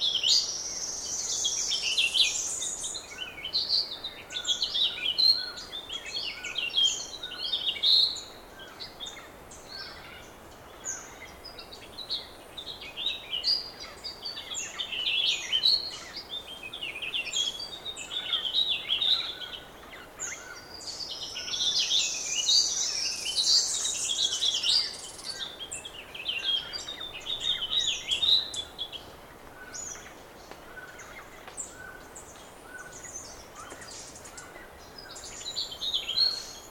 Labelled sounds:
Russet-crowned Warbler (Myiothlypis coronata)